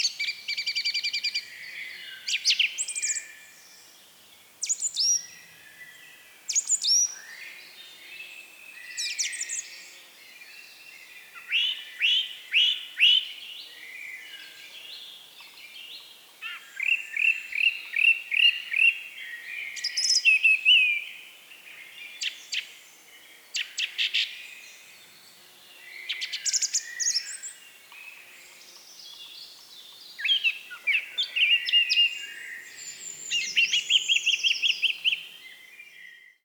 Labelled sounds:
Song Thrush (Turdus philomelos)
- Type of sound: song